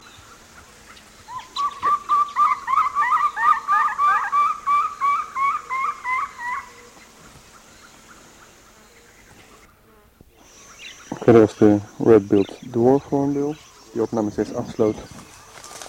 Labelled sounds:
Red-billed Dwarf Hornbill (Lophoceros camurus)
- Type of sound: song
- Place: Yoko, near Batoke, Cameroon
- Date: 1999-03-13